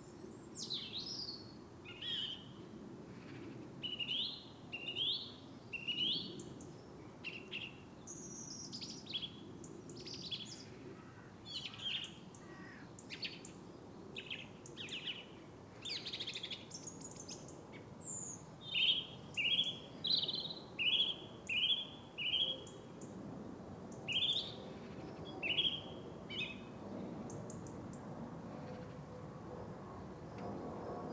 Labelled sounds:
Song Thrush (Turdus philomelos)